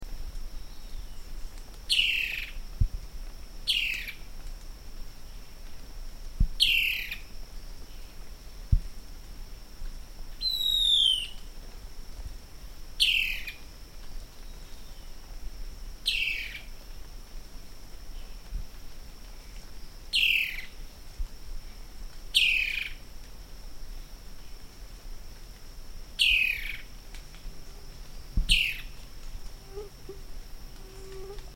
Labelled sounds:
Spot-backed Antshrike (Hypoedaleus guttatus)
- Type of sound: call, allarm call
- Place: Itajaí-mirim, Parque Nacional da Serra do Itajaí, Presidente Nereu, Santa Catarina, Brazil
- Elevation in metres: 400
- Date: 2009-04-03